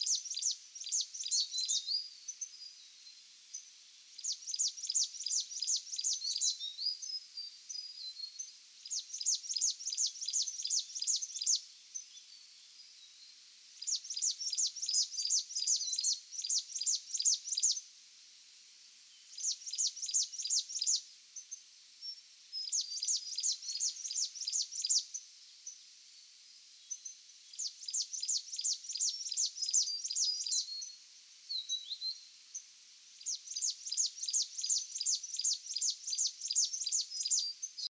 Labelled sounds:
Chinese Leaf Warbler (Phylloscopus yunnanensis)
- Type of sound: song